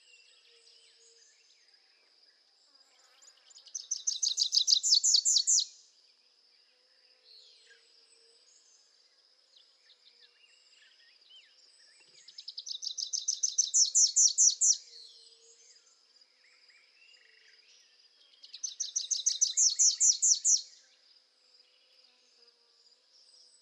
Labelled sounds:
Rufous-capped Warbler (Basileuterus rufifrons)
- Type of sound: song